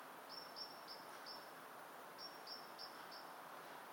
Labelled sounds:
Common Blackbird (Turdus merula)
- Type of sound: alarm call
- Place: Reims, Marne, Grand Est, France
- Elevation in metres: 100
- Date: 2019-11-16 07:00